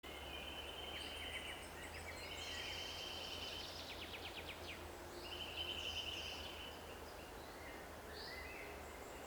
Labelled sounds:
Eurasian Nuthatch (Sitta europaea)
- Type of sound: song
- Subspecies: rubiginosa
- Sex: male
- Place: Lerik, Ardabil Province, Azerbaijan
- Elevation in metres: 1100
- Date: 2019-04-05 13:00